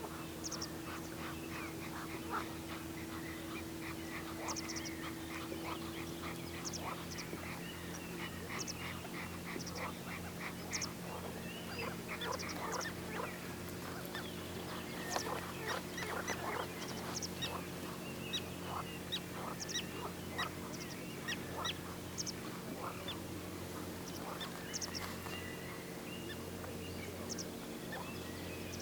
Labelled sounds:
Common Tern (Sterna hirundo)